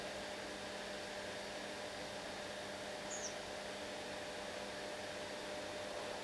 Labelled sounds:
Tree Pipit (Anthus trivialis)
- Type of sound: flight call, nocturnal flight call
- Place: Aljarafe (near Sanlúcar la Mayor), Sevilla, Andalucía, Spain
- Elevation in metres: 140
- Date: 2024-03-22 00:00
- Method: in the hand